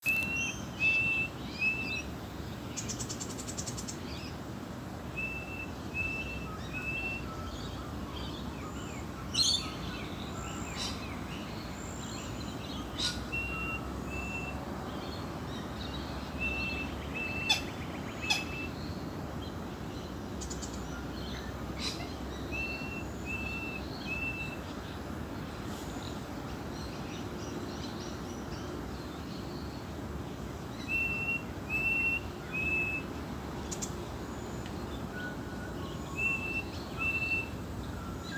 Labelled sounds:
Little Grassbird (Poodytes gramineus)
- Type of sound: song
- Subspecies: goulburni
- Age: adult
- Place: Sydney Park (near Alexandria), City of Sydney, New South Wales, Australia
- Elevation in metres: 20
- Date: 2023-12-29 06:39
- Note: whistled notes interspersed with some chattering